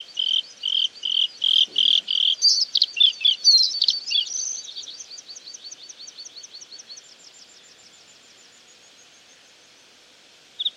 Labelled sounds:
Bluethroat (Luscinia svecica)
- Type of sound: song
- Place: Kattfjordeidet, Tromsø, Troms, Norway
- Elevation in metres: 190
- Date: 2013-06-16 05:30